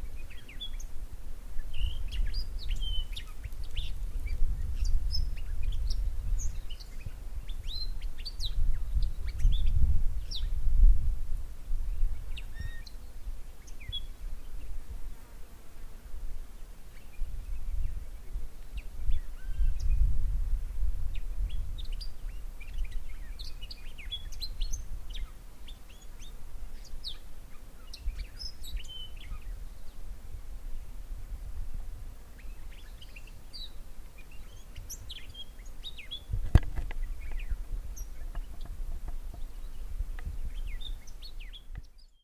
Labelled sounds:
Arabian Golden-winged Grosbeak (Rhynchostruthus percivali)
- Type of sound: song
- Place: Ayn Hamran, Dhofar, Oman
- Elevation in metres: 90
- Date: 2014-12-03 08:00
- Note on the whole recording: Male singing from tops of trees. Used three different perches over 20 mins within 100 m of each other